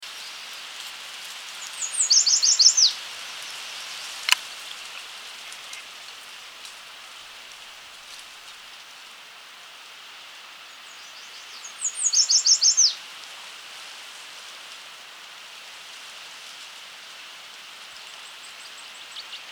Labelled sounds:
American Yellow Warbler (Setophaga aestiva)
- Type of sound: song
- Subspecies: rubiginosa
- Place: Nome-Kougarok Road, Nome, Alaska, United States
- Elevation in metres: 100
- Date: 2015-06-01 14:31